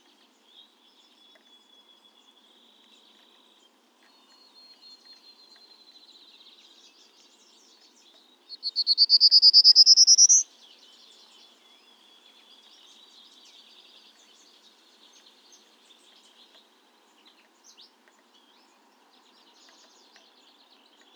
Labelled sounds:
Prairie Warbler (Setophaga discolor)
- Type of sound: song